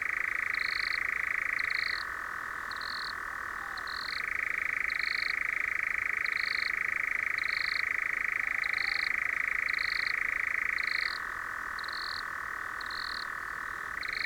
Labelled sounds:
European Nightjar (Caprimulgus europaeus)
- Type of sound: song